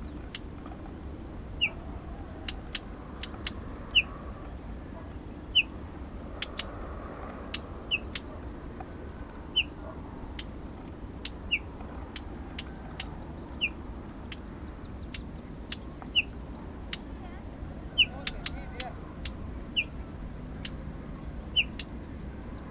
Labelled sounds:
Whinchat (Saxicola rubetra)
- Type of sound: alarm call